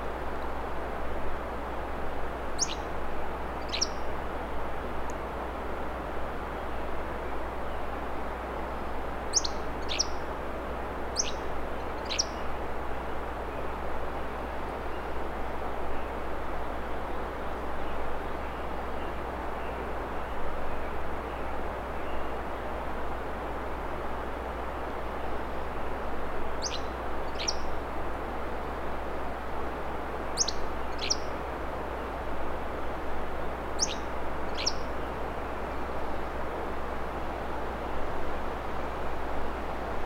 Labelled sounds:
Hammond's Flycatcher (Empidonax hammondii)
- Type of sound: song